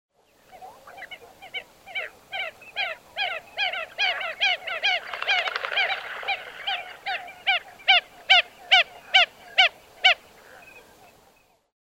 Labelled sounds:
Red-gartered Coot (Fulica armillata)
- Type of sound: song
- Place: Laguna Nimez, El Calafate, Santa Cruz, Argentina